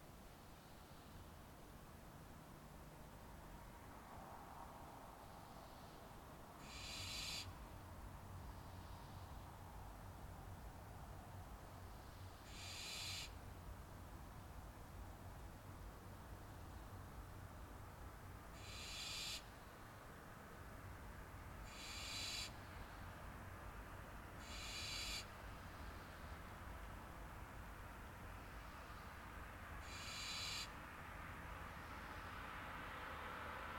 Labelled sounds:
Western Barn Owl (Tyto alba)